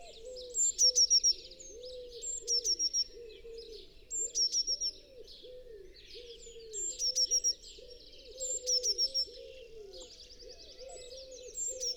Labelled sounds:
Eurasian Blue Tit (Cyanistes caeruleus)
- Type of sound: call